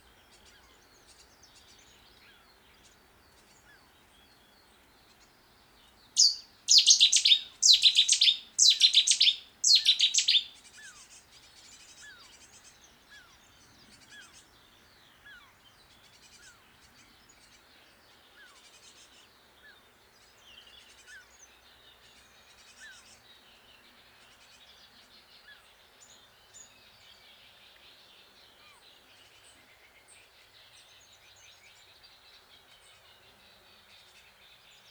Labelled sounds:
Cetti's Warbler (Cettia cetti)
- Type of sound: song